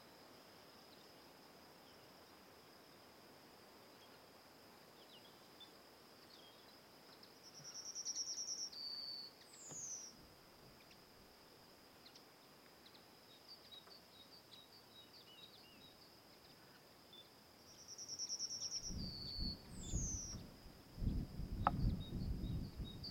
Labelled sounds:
Yellowhammer (Emberiza citrinella)
- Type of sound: song